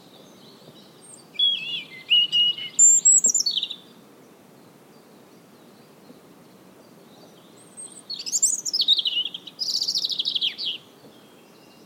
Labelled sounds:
European Robin (Erithacus rubecula)
- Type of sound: song